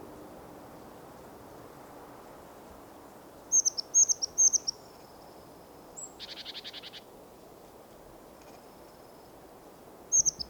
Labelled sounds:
European Crested Tit (Lophophanes cristatus)